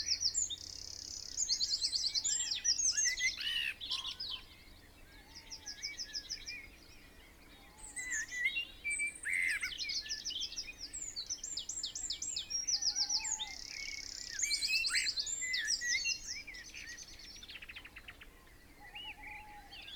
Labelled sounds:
Common Blackbird (Turdus merula)